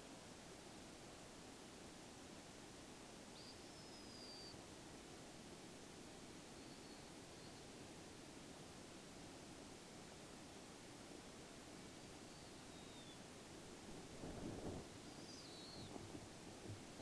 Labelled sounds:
Snowy Owl (Bubo scandiacus)